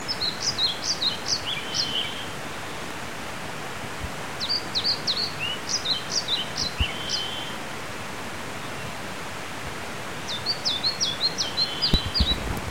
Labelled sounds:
European Pied Flycatcher (Ficedula hypoleuca)
- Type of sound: song
- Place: Frihetsli, Norway
- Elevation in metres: 25
- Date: 2011-06-15 12:00